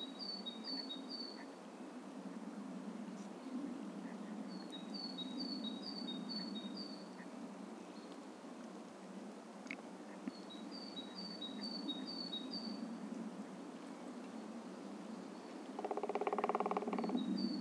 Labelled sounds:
Black Woodpecker (Dryocopus martius)